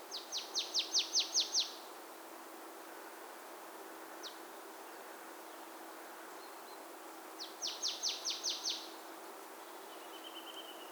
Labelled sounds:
Marsh Tit (Poecile palustris)
- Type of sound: song